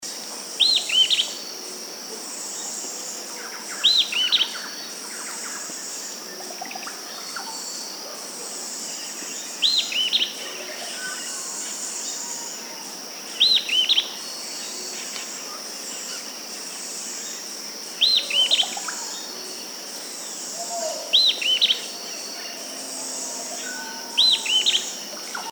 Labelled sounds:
Sooty-headed Tyrannulet (Phyllomyias griseiceps)
- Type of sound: song
- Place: Villa Rica area, Pasco, Peru
- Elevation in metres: 1500
- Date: 2008-05-05 09:17
- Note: Response to playback. In a shade coffee plantantion